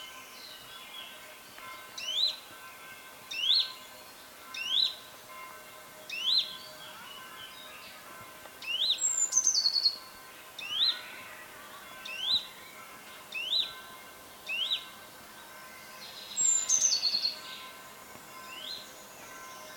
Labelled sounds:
Western Bonelli's Warbler (Phylloscopus bonelli)
- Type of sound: call
- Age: adult
- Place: Arrondissement de Mulhouse (near Leymen), Haut-Rhin, Grand Est, France
- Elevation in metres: 550
- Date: 2023-05-02 11:00
- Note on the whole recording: 2 birds, presumably a pair in breeding habitat